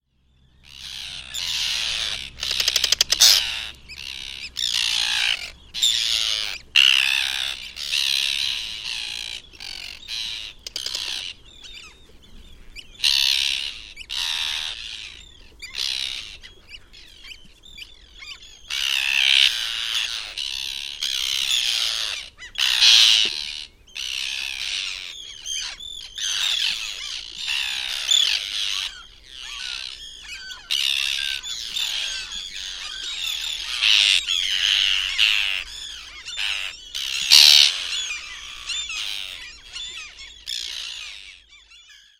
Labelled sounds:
Arctic Tern (Sterna paradisaea)
- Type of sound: alarm call
- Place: Risoyhamn, Norway
- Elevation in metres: 10
- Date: 2016-06-16 12:00